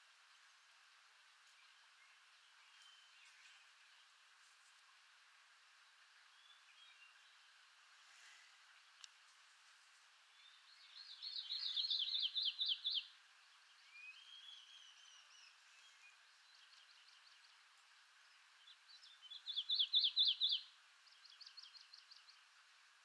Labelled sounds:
Painted Whitestart (Myioborus pictus)
- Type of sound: song